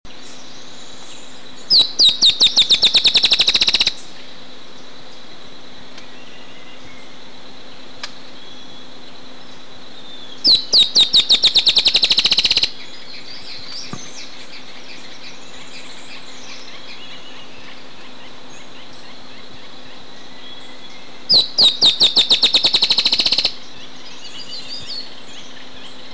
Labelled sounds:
Dusky-tailed Antbird (Drymophila malura)
- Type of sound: song
- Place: Parque Estadual Mata dos Godoy, Londrina, Parana, Brazil
- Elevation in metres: 500